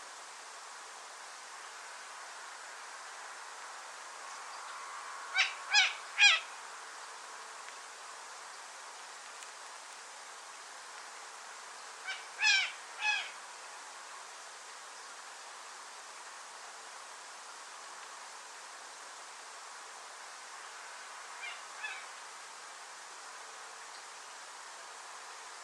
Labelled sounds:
Long-eared Owl (Asio otus)